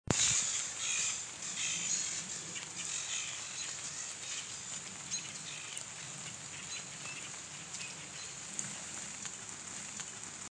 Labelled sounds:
Common Grackle (Quiscalus quiscula)
- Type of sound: alarm call, flight call
- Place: Millbury, Worcester, Massachusetts, United States
- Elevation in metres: 110
- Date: 2013-06-11 05:30
- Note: Grackles were dive bombing the local Red-tailed Hawk, Rainy weather, powerline habitat with river nearby. Grackles were in flight and dive bombing a local Red-tailed Hawk which caused the American Robin to sound out the alarm as well